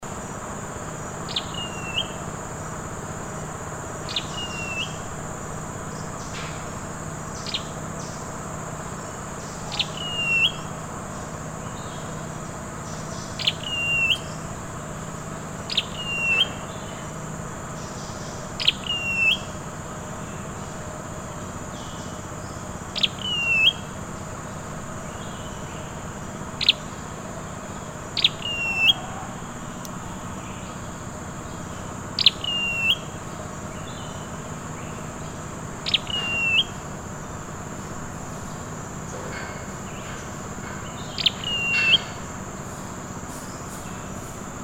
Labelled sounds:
Ashy Tailorbird (Orthotomus ruficeps)
- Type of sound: song?
- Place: Rainforest Discovery Center, Sepilok, Sabah, Borneo, Malaysia
- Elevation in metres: 20
- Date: 2009-03-03 08:23